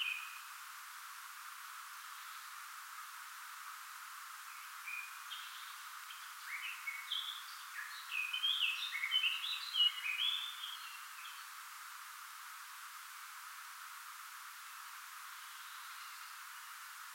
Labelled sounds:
Eurasian Blackcap (Sylvia atricapilla)
- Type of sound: song